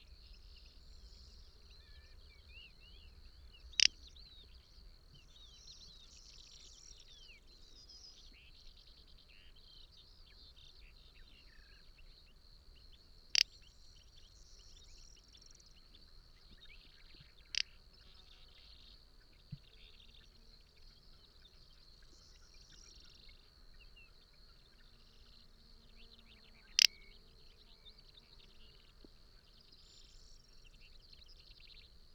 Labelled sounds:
Little Bustard (Tetrax tetrax)
- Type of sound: call
- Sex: male
- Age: adult
- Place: Vega de Toledo (near San Martín de Montalbán), Toledo, Castile-La Mancha, Spain
- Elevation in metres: 700
- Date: 2022-04-29 18:30
- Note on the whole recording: Male singing on territory. Habitat: agricultural crops, plain. Note: Location only approximate as a precaution and to avoid inconvenience to the species